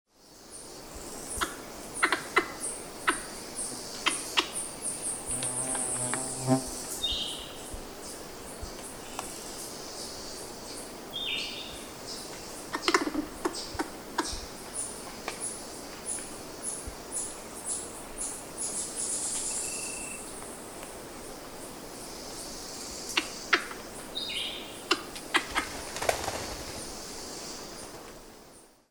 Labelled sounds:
Andean Motmot (Momotus aequatorialis)
- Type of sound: call
- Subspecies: aequatorialis
- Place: Napo: 'Cabañas San Isidro', 1-2 km SW Cosanga, Ecuador
- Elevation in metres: 2000